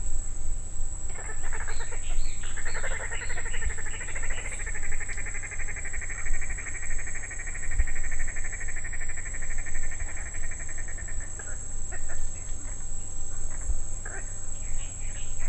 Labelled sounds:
Great Lizard Cuckoo (Coccyzus merlini)
- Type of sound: song
- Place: Andros, Bahamas
- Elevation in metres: 10
- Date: 2010-04-27 18:36